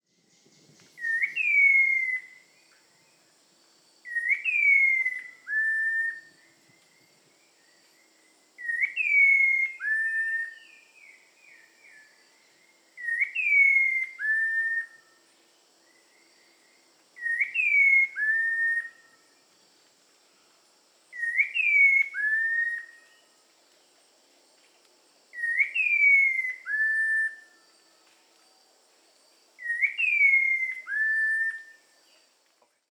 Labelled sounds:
Large Wren-Babbler (Turdinus macrodactylus)
- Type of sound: song
- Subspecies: macrodactylus
- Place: Jenut Muda, Taman Negara Pahang, Malaysia
- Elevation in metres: 80
- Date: 2023-08-28 17:30